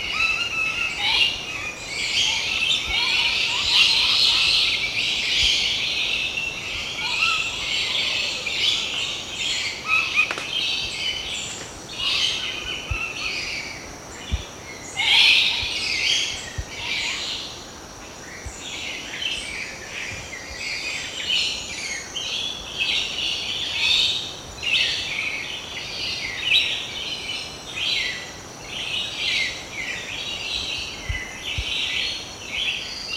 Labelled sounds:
Song Parrot (Geoffroyus heteroclitus)
- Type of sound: call